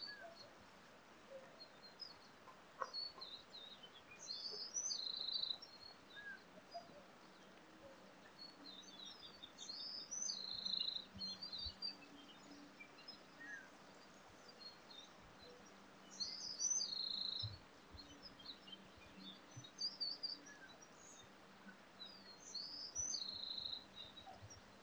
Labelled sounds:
Bewick's Wren (Thryomanes bewickii)
- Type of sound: song